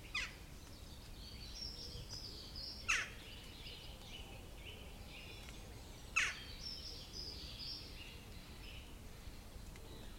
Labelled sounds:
Western Jackdaw (Coloeus monedula)